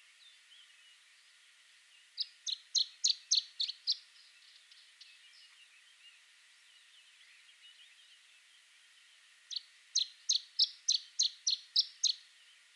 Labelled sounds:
Canary Islands Chiffchaff (Phylloscopus canariensis)
- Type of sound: song